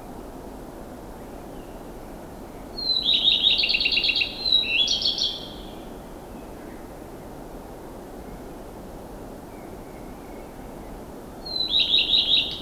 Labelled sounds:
Common Redstart (Phoenicurus phoenicurus)
- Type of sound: song